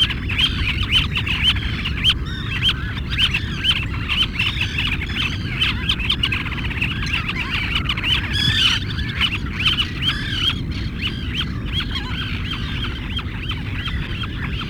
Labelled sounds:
Semipalmated Plover (Charadrius semipalmatus)
- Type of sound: call